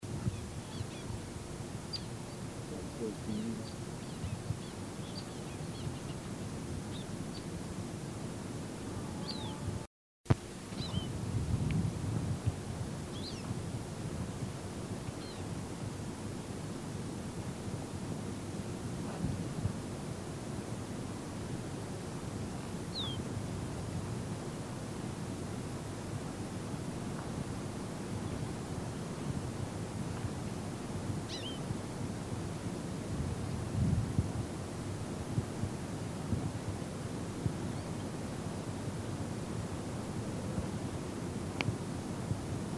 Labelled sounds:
Yellow-rumped Siskin (Spinus uropygialis)
- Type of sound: call
- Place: Arequipa: above Chuquibamba, Peru
- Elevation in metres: 3600
- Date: 1987-05-07
- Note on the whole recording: Ref. tape 5A 213-217, 327-337, 346-,-360